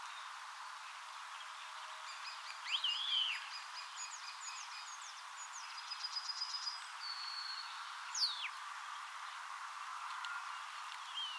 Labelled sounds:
Common Starling (Sturnus vulgaris)
- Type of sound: song